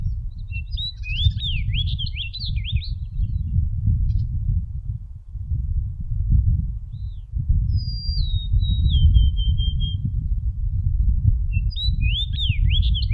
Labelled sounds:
Red Fox Sparrow (Passerella iliaca)
- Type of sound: song
- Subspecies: zaboria
- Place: Salmon Lake, Nome Census Area, Alaska, United States
- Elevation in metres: 140
- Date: 2017-06-03 10:30